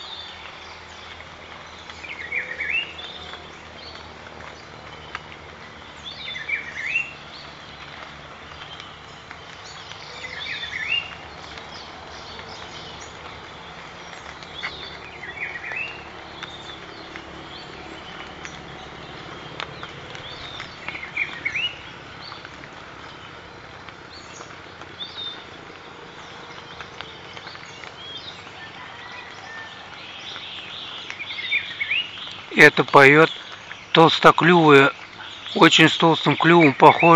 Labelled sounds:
Rufous-browed Peppershrike (Cyclarhis gujanensis)
- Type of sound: song